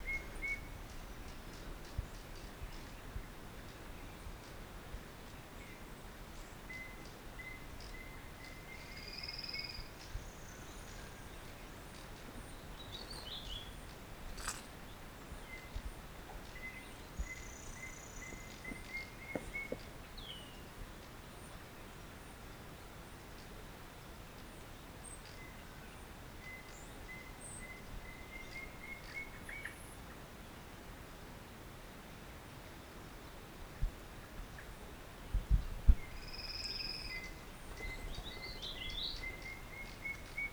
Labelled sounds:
Chestnut-naped Antpitta (Grallaria nuchalis)
- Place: Morro San Miguel, La Unión, Antioquia, Colombia
- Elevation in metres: 2550
- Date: 2023-05-20 06:30